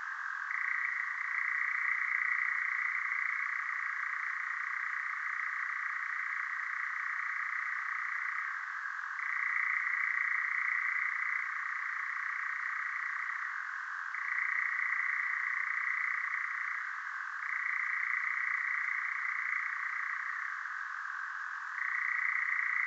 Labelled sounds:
European Nightjar (Caprimulgus europaeus)
- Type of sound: song